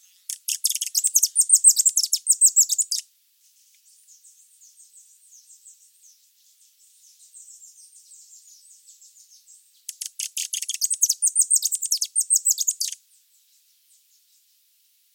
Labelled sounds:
Tyrian Metaltail (Metallura tyrianthina)
- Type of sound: song
- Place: Cesar, Manaure, Serranía del Perijá, arriba de El Cinco, Colombia
- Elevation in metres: 2875
- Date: 2016-12-14 08:30